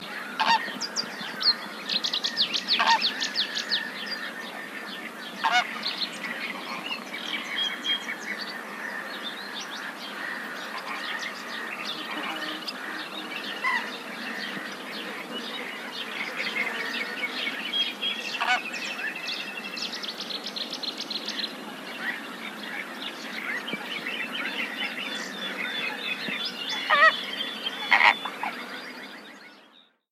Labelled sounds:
Greater Flamingo (Phoenicopterus roseus)
- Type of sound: call
- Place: Comarca de Antequera (near Fuente de Piedra), Málaga, Andalucía, Spain
- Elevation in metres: 420
- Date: 2017-04-15 10:30